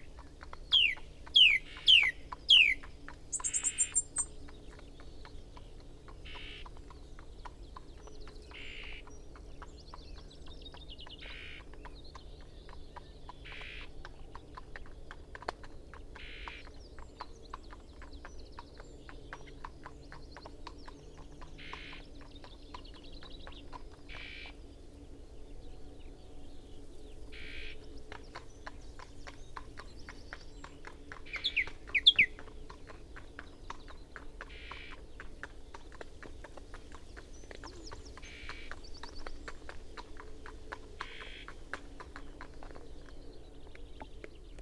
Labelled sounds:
Song Thrush (Turdus philomelos)
- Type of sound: song